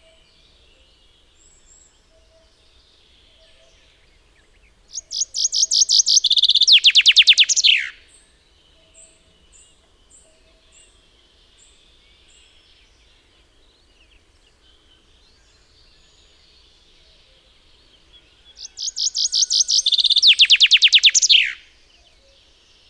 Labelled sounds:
Common Chaffinch (Fringilla coelebs)
- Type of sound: song